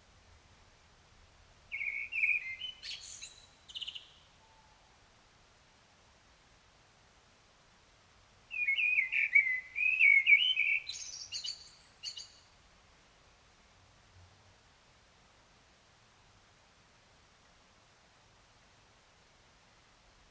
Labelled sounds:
Common Blackbird (Turdus merula)
- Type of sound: song